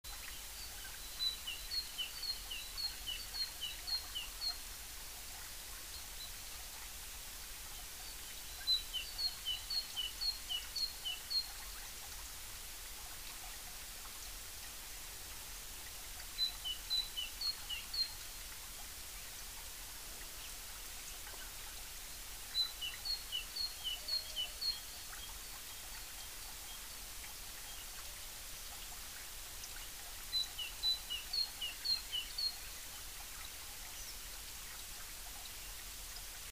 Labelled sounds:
Great Tit (Parus major)
- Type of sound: song
- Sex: male
- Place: cortijo los quejigares, sierra de las nieves, málaga, andalucía, Spain
- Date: 2016-02-02